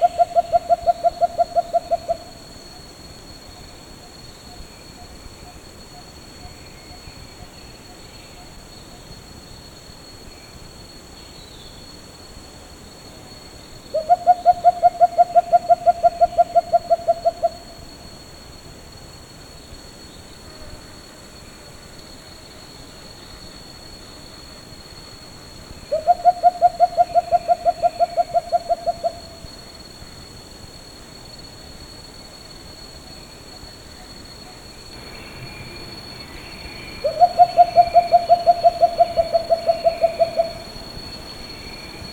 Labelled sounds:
Philippine Coucal (Centropus viridis)
- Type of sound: song